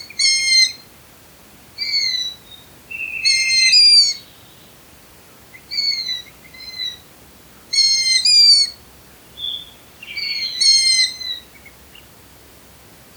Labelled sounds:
Long-eared Owl (Asio otus)
- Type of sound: begging call